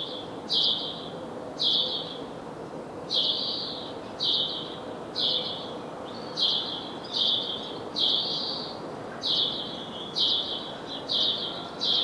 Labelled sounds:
House Sparrow (Passer domesticus)
- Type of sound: call